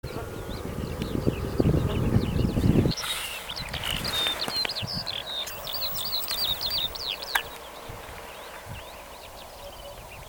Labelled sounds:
Eurasian Skylark (Alauda arvensis)
- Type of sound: song
- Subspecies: cantarella
- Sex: male
- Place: Yrgyz District, Aktobe, Kazakhstan
- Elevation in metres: 120
- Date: 2014-05-17 05:00